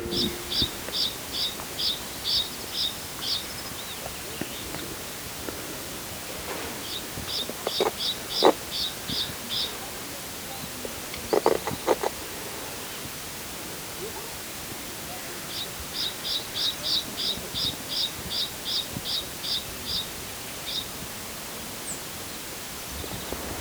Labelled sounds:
White-winged Snowfinch (Montifringilla nivalis)
- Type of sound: call
- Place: Demirkazık, Çamardı, Nigde, Turkey
- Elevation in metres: 1600
- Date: 2023-05-08 16:30